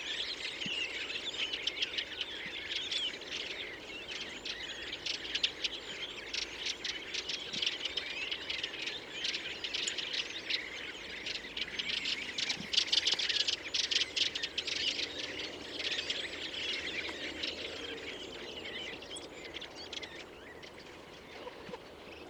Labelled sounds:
Redwing (Turdus iliacus)